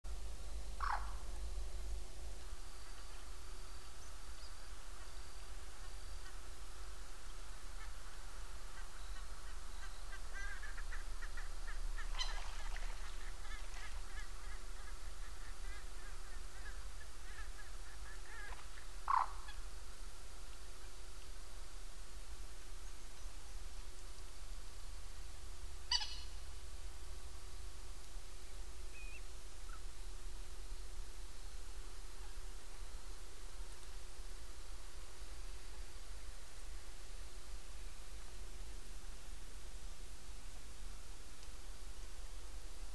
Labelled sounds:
Common Moorhen (Gallinula chloropus)
- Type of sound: call
- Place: brazo del este, sevilla, andalucía, Spain
- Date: 2016-11-14
- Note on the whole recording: Llamadas al anochecer en un canal